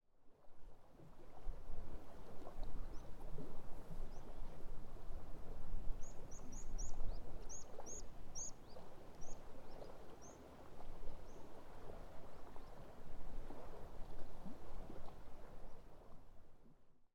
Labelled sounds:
Water Pipit (Anthus spinoletta)
- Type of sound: call, flight call
- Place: Embassament de Cúber, Serra de Tramuntana (near Fornalutx), Balearic Islands, Spain
- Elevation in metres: 750
- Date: 2023-04-14 16:30